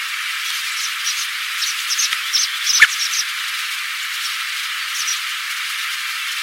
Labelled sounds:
Horned Lark (Eremophila alpestris)
- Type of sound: song
- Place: Mohave Valley, Mohave County, Arizona, United States
- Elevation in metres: 140
- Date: 2015-03-19 09:30